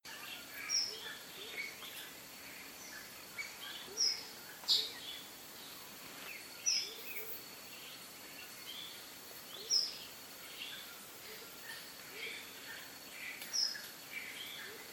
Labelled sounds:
Red-headed Manakin (Ceratopipra rubrocapilla)
- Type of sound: call, song
- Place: Sinop, Mato Grosso, Estrada Clotilde, Brazil
- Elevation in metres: 380
- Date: 2022-09-17 6:52
- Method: in the hand